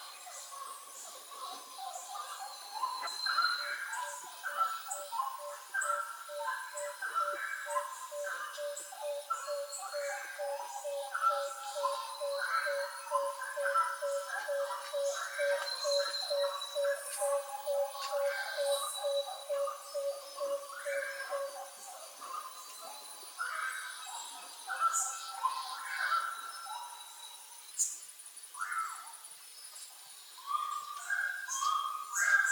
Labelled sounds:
Grey-cowled Wood Rail (Aramides cajaneus)
- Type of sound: song